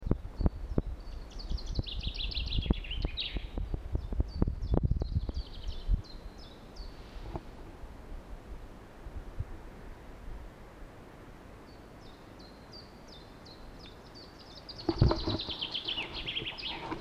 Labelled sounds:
Common Chaffinch (Fringilla coelebs)
- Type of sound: song, wind
- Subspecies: coelebs
- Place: Parentis-en-Born, Landes forest, Aquitaine, France
- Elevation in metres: 40
- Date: 2013-03-26 15:00
- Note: Use of Low Pass Filter Pine forest (Pinus). Song coming from bushes. Some wind